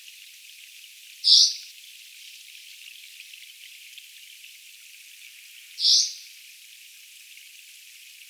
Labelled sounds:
Blue Whistling Thrush (Myophonus caeruleus)
- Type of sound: call
- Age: adult
- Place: Dirang, India
- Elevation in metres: 2100
- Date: 2024-02-18 16:00
- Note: two calls